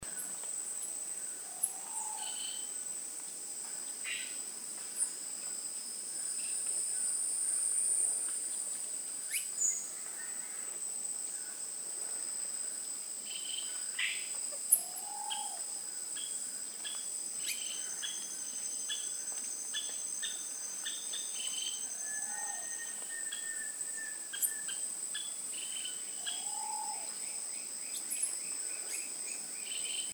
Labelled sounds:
Scarlet-thighed Dacnis (Dacnis venusta)
- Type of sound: call
- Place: El Valle-Utría National Park Trail, Colombia
- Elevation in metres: 30
- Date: 2017-01-29 09:54
- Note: Calling at mid-level. Habitat: secondary forest, field